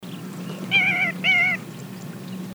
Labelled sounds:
Pheasant-tailed Jacana (Hydrophasianus chirurgus)
- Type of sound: flight call
- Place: Phnom Krom Marsh, nr Siem Reap, Cambodia
- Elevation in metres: 10
- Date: 2013-03-13 08:55
- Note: Different bird to XC127915